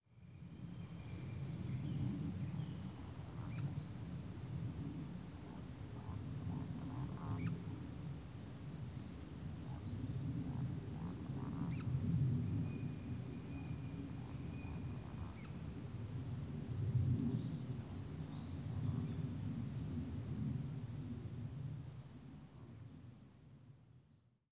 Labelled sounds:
Eurasian Woodcock (Scolopax rusticola)
- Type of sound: aberrant, song
- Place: Naturpark Stromberg-Heuchelberg, Baden-Württemberg, Germany
- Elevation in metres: 300
- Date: 2022-06-12 22:09